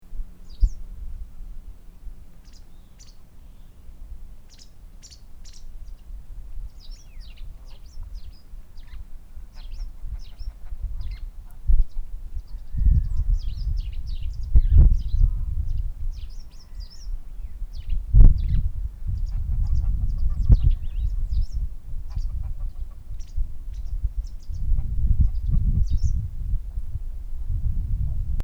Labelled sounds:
White Wagtail (Motacilla alba)
- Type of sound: song
- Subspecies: yarrellii
- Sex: male
- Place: Great Britain (near Normanton), Rutland, England, United Kingdom
- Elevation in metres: 80
- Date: 2019-11-16 11:30
- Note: Song from bird perched in tree by shore of reservoir